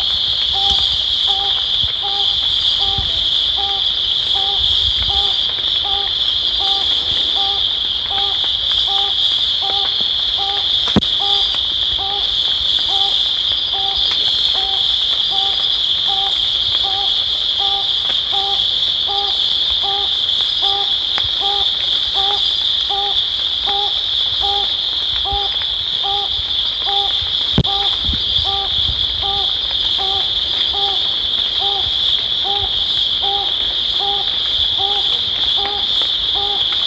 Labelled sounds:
Makira Owl (Athene roseoaxillaris)